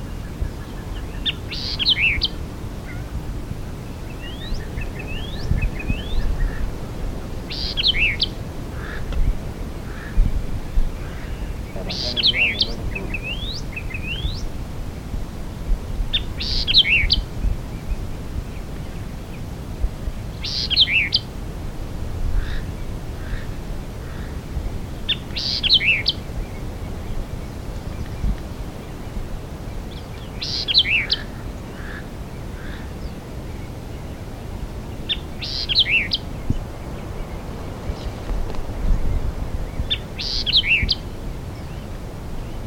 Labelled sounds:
White-eyed Vireo (Vireo griseus)
- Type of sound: song